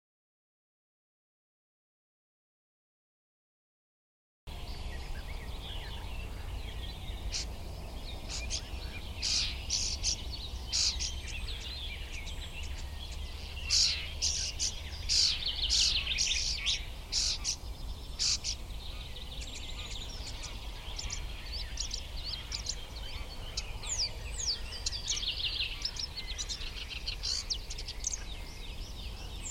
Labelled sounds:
Red-backed Shrike (Lanius collurio)